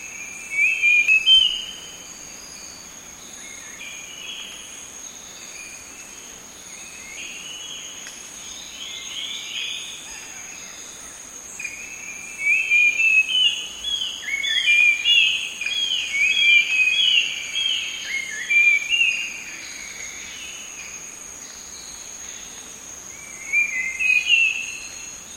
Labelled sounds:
Sulawesi Babbler (Pellorneum celebense)
- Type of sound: song
- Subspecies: celebense
- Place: Tangkoko Nature Reserve, Sulawesi, Indonesia
- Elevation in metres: 10
- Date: 2013-09-20 06:30